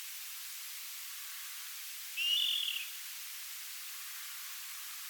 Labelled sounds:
Water Rail (Rallus aquaticus)
- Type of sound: nocturnal flight call
- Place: Bremerhaven, Bremen, Germany
- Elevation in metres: 10
- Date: 2020-05-04 00:30